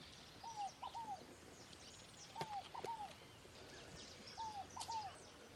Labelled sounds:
Scaled Dove (Columbina squammata)
- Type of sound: song
- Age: adult
- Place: Lixão de Firminópolis, State of Goiás, Brazil
- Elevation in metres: 700
- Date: 2024-02-12 7:13
- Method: in the hand